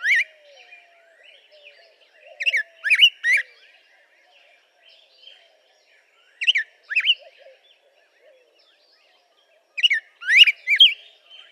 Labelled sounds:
Yellow Grosbeak (Pheucticus chrysopeplus)
- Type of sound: song